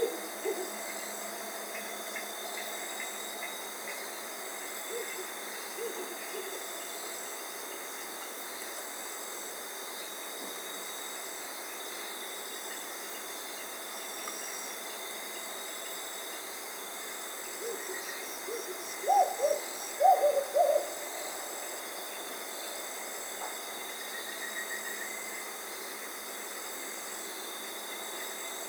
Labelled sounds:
African Wood Owl (Strix woodfordii)